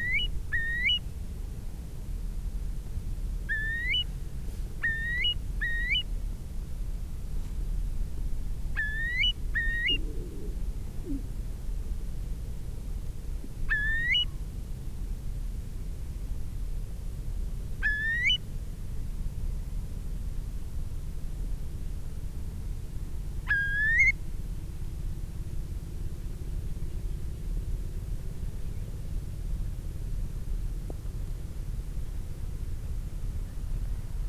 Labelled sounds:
Eurasian Curlew (Numenius arquata)
- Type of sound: call